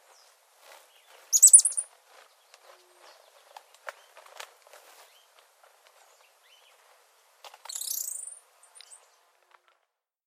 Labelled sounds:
Rainbow Starfrontlet (Coeligena iris)
- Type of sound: call
- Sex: male
- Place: Reserva Bosque Hanne, Utuana, Loja, Ecuador
- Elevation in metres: 1400
- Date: 2015-01-16 13:00
- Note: chasing off another male Rainbow Starfrontlet